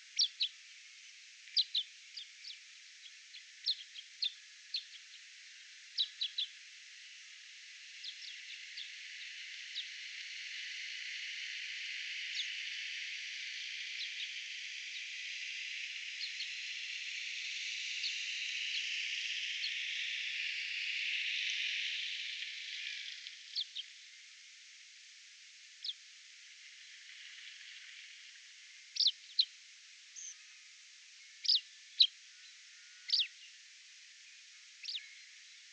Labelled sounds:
Tawny Pipit (Anthus campestris)
- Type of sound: flight call